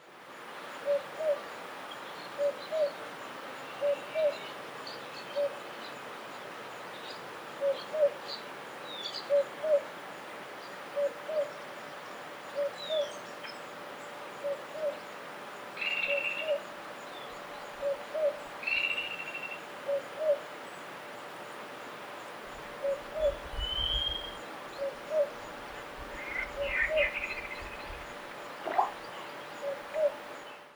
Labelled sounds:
African Cuckoo (Cuculus gularis)
- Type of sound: song
- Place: Le Firdou, Kolda, Casamance, Senegal
- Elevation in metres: 10
- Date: 2017-05-18 07:30
- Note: Distant bird; recording substantially amplified